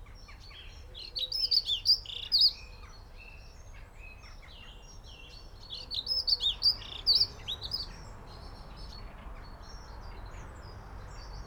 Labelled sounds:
Dunnock (Prunella modularis)